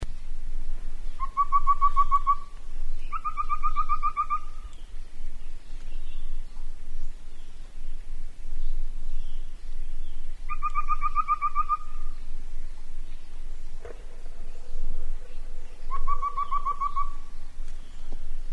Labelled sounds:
Slender-billed Scimitar Babbler (Pomatorhinus superciliaris)
- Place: Eaglenest Wildlife Sanctuary, Arunachal Pradesh, India
- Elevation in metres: 2800
- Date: 2011-04-17 13:00
- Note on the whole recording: Usually referred to as Xiphirhynchus superciliaris